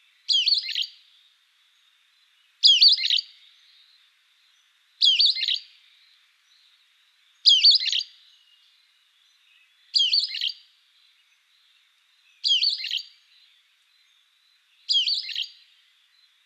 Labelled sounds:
Sulphur-bellied Flycatcher (Myiodynastes luteiventris)
- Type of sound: dawn song